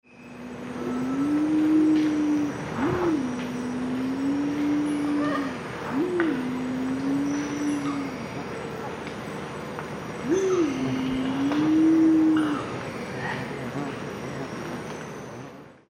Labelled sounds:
Purple-tailed Imperial Pigeon (Ducula rufigaster)
- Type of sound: song
- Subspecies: uropygialis
- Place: Paupe, Frieda River, East Sepik Province, Papua New Guinea
- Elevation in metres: 65
- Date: 2010-06-03 15:20